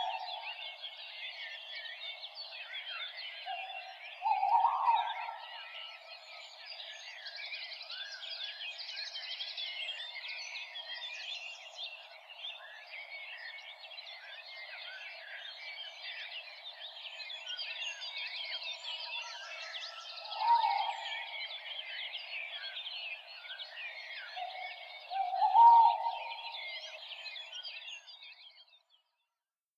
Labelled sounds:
Tawny Owl (Strix aluco)